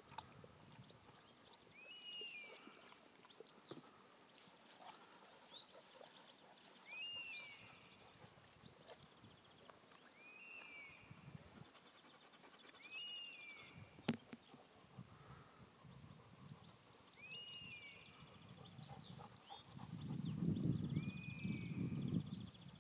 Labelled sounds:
European Honey Buzzard (Pernis apivorus)